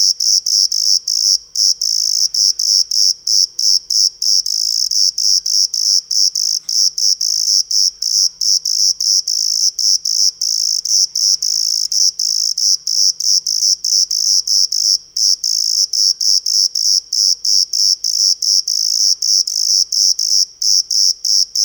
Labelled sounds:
Eumodicogryllus bordigalensis
- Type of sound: calling song